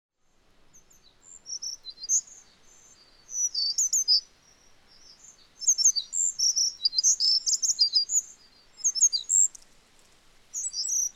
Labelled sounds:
Plumbeous Water Redstart (Phoenicurus fuliginosus)
- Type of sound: song
- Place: Lidderwat, Jammu and Kashmir, India
- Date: 2019-06-21 15:19